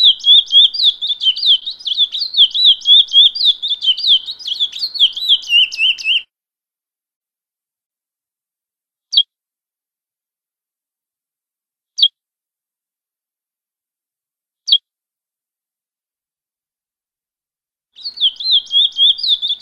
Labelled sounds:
Chestnut-bellied Seed Finch (Sporophila angolensis)
- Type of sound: song